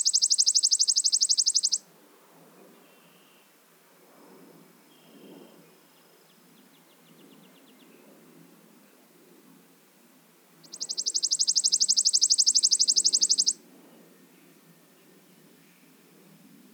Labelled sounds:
Chipping Sparrow (Spizella passerina)
- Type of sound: song